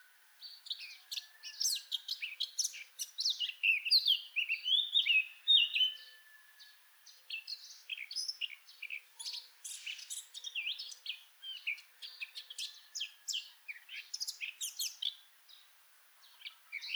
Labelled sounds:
Eurasian Blackcap (Sylvia atricapilla)
- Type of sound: song
- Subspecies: gularis
- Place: Tarrafal (village), Santiago, Cape Verde
- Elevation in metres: 10
- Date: 2018-03-09 08:00